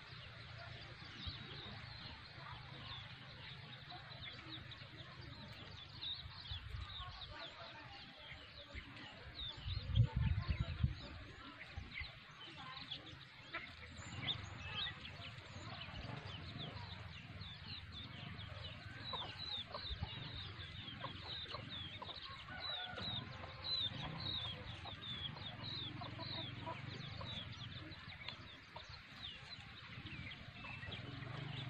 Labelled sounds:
Pale White-eye (Zosterops flavilateralis)
- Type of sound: song